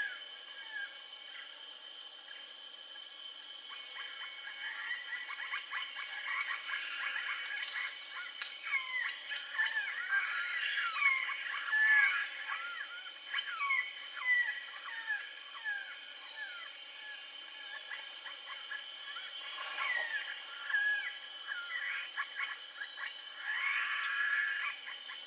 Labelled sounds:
Raffles's Malkoha (Rhinortha chlorophaea)